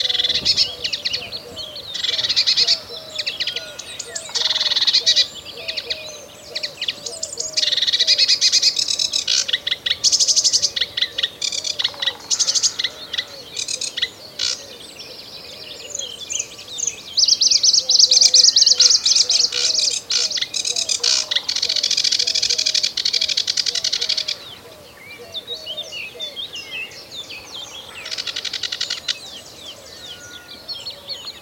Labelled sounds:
Sedge Warbler (Acrocephalus schoenobaenus)
- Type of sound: song
- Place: Kalmthout, Antwerpen, Vlaanderen, Belgium
- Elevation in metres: 10
- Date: 2021-04-25 00:00